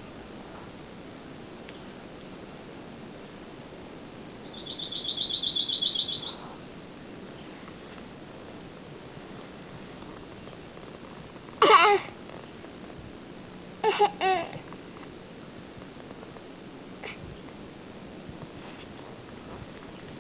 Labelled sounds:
Pine Warbler (Setophaga pinus)
- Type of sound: song